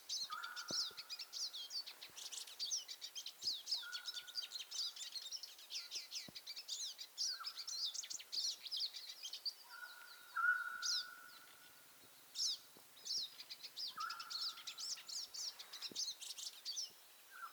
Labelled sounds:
Pine Siskin (Spinus pinus)